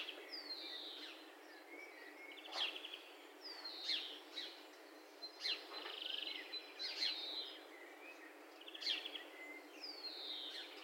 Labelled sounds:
House Sparrow (Passer domesticus)